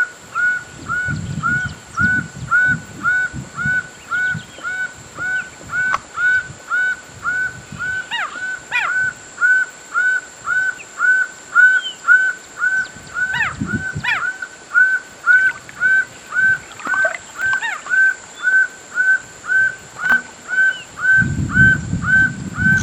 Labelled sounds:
Laughing Falcon (Herpetotheres cachinnans)
- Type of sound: song